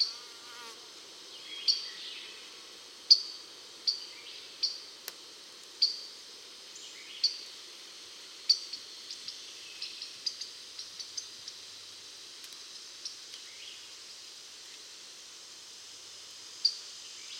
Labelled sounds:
Blue Grosbeak (Passerina caerulea)
- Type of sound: call